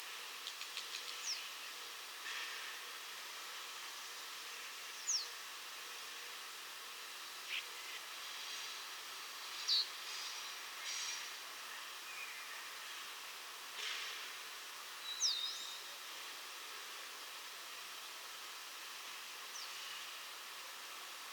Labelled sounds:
Common Reed Bunting (Emberiza schoeniclus)
- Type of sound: flight call
- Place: Plaça Vila VNG - Catalunya, Spain
- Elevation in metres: 20
- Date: 2021-12-12 07:49